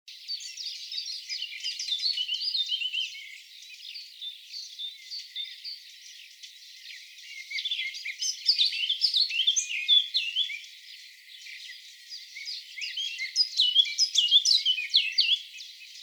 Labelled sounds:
Eurasian Blackcap (Sylvia atricapilla)
- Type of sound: song
- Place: Gedser, Danmarksgade, Denmark
- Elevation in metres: 8
- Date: 2017-05-21 05:49
- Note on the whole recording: Low frequency cut away due to noise using Audition